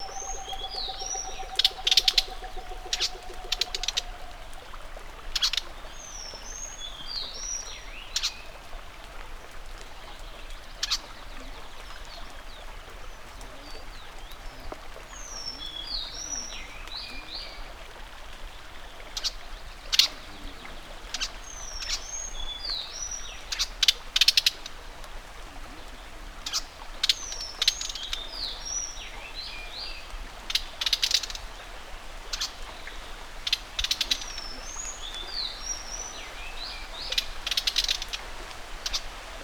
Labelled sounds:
Malagasy Brush Warbler (Nesillas typica)
- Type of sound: song
- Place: Bemanevika, Bealanana District, Mahajanga Province, Madagascar
- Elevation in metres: 1600
- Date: 2020-12-03 05:50